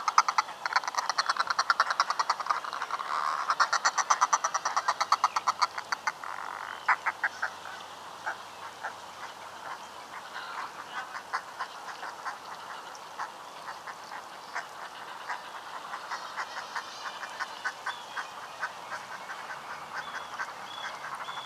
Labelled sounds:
Northern Fulmar (Fulmarus glacialis)
- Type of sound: call